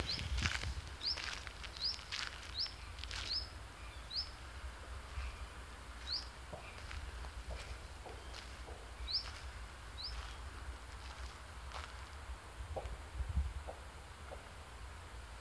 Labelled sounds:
Common Chiffchaff (Phylloscopus collybita)
- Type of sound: call
- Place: Amager Fælled, København, Capital Region of Denmark, Denmark
- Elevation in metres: 2
- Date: 2017-04-19 16:44
- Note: Sound recorded using a smart phone (Sony Experia Z3 Compact) and RecForge II recording app for Android. Original file cropped and then converted from wav-format into mp3-formart